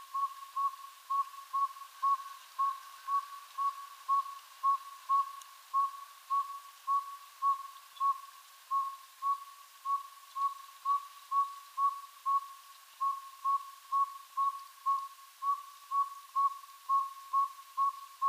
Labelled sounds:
Northern Saw-whet Owl (Aegolius acadicus)